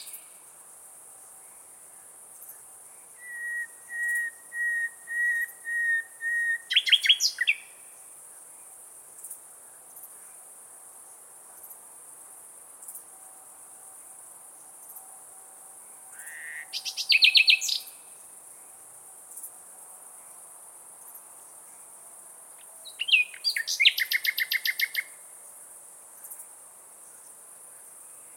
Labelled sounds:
Common Nightingale (Luscinia megarhynchos)
- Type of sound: song